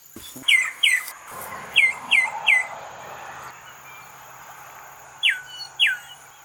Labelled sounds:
Solitary Cacique (Cacicus solitarius)
- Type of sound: song
- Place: Miranda, Mato Grosso do Sul, Brazil
- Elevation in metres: 130
- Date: 2019-03-04 13:42